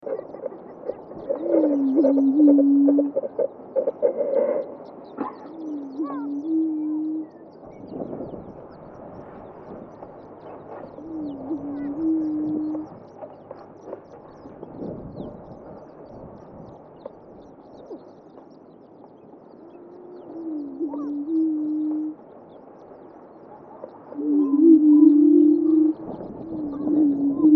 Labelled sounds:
Greater Prairie Chicken (Tympanuchus cupido)
- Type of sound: call
- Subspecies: pinnatus
- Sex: male
- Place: Wray, Yuma Co., Colorado, United States
- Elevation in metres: 1100
- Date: 2015-04-18 05:24